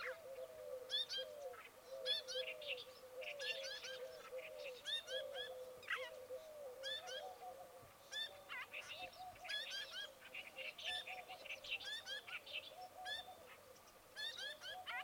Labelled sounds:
Basra Reed Warbler (Acrocephalus griseldis)
- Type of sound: song